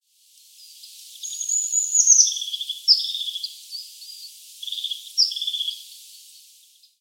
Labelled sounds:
European Crested Tit (Lophophanes cristatus)
- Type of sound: call
- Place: Riesewohld, Dithmarschen, Schleswig-Holstein, Germany
- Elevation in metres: 25
- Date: 2008-02-08